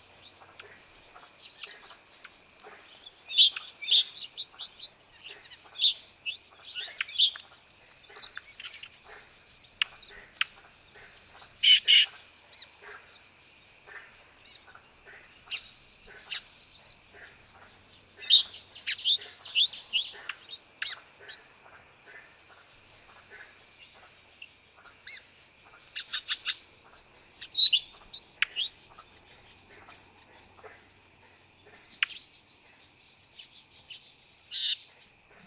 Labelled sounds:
Brown-backed Honeyeater (Ramsayornis modestus)
- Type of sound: call